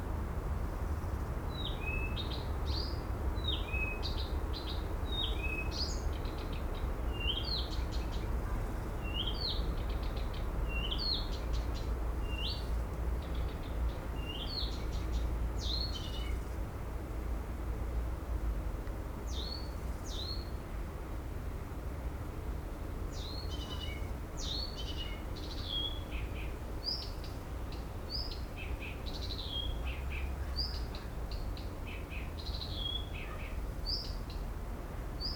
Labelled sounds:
Blyth's Reed Warbler (Acrocephalus dumetorum)
- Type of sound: song